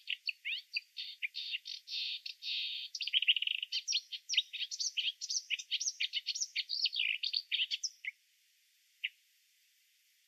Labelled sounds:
Marsh Warbler (Acrocephalus palustris)
- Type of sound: song